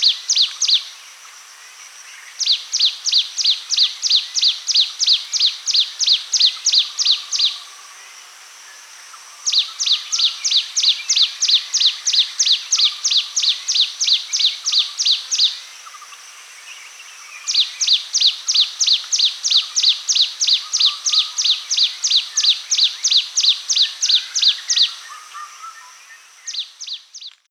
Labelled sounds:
Rufescent Prinia (Prinia rufescens)
- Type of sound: song